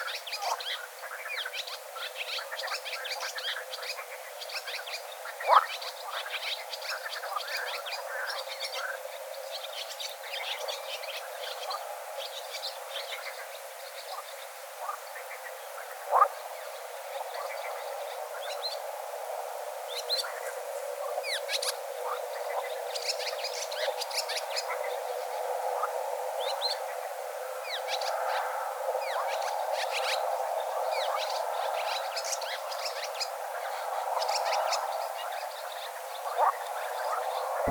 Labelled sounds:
Barn Swallow (Hirundo rustica)